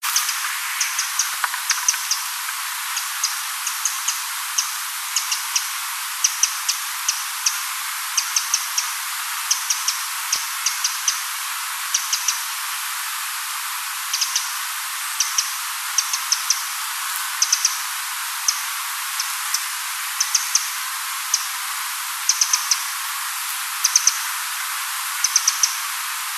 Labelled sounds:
European Robin (Erithacus rubecula)
- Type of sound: alarm call
- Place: Sainte-Engrâce, Pyrénées-Atlantiques, Aquitaine, France
- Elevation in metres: 650
- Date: 2013-07-24 14:00